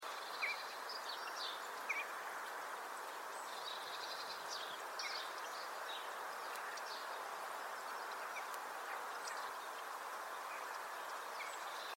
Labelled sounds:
Spotted Redshank (Tringa erythropus)
- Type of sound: flight call
- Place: Brederolaan, Eindhoven, Noord-Brabant, Netherlands
- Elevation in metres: 20
- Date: 2023-01-23 09:27